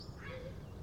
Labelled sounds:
Grey Heron (Ardea cinerea)
- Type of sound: flight call
- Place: Ireland (near Cork), Cork City, County Cork, Ireland
- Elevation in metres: 10
- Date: 2020-06-01 08:00
- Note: single flight call